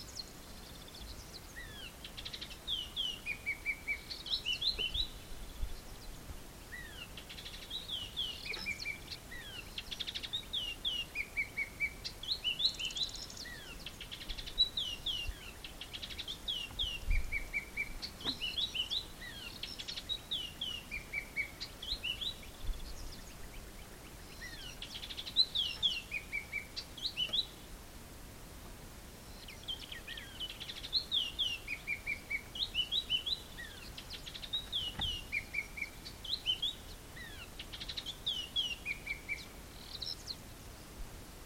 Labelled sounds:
Layard's Warbler (Curruca layardi)
- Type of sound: song